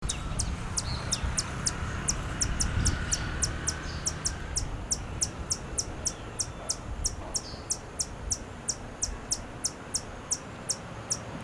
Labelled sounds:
Sapphire-spangled Emerald (Amazilia lactea)
- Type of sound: call
- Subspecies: bartletti
- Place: Rio Branco, Rio Branco, Acre, Brazil
- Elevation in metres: 160
- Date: 2014-06-13 15:08
- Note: Campus da Universidade Federal do Acre